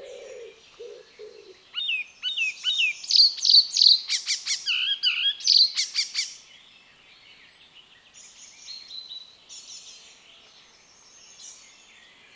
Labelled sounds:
Icterine Warbler (Hippolais icterina)
- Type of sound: song